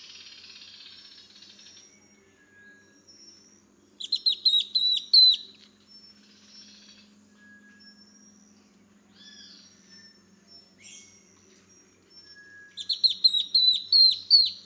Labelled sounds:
Black-throated Antbird (Myrmophylax atrothorax)
- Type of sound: song